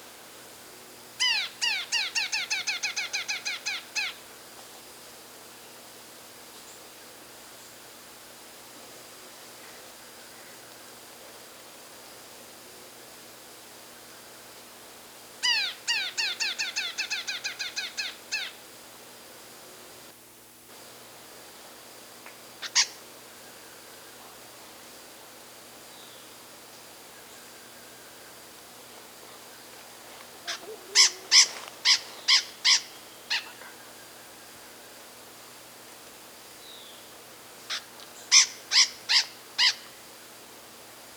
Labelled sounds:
Grey-hooded Flycatcher (Mionectes rufiventris)
- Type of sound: call, song
- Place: Parque Estadual da Serra da Cantareira, Guarulhos, São Paulo, Brazil
- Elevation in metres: 890
- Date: 1994-09-04 09:10
- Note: DCB 051-23, natural and after play-back